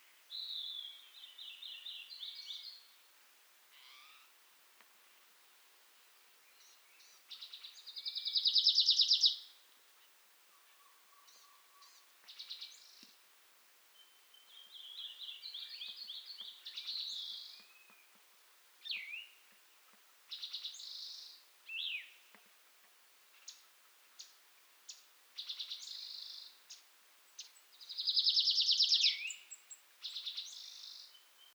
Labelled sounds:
Grace's Warbler (Setophaga graciae)